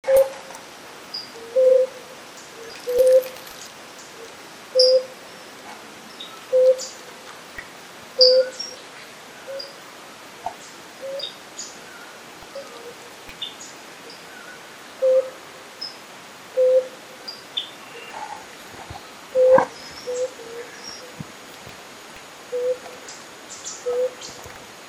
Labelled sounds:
Blue Ground Dove (Claravis pretiosa)
- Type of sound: song
- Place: Santa Rita do Novo Destino, Goiás, Chácara Jayrson, Brazil
- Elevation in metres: 500
- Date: 2018-06-30 7:20